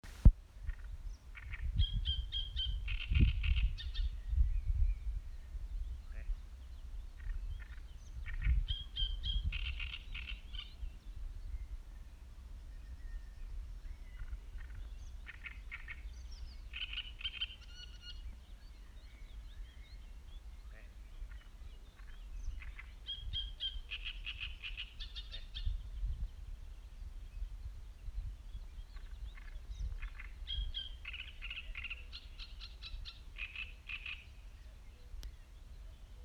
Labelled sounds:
Great Reed Warbler (Acrocephalus arundinaceus)
- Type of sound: song
- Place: Passau (near Bad Füssing), Niederbayern, Bayern, Germany
- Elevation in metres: 320
- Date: 2020-05-22 16:30